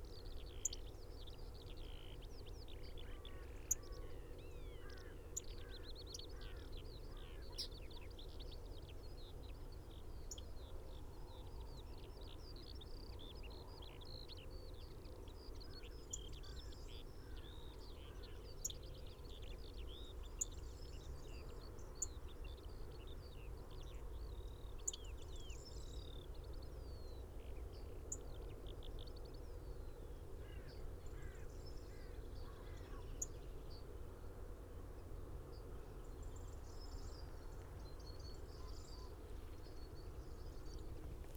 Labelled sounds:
Yellowhammer (Emberiza citrinella)
- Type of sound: call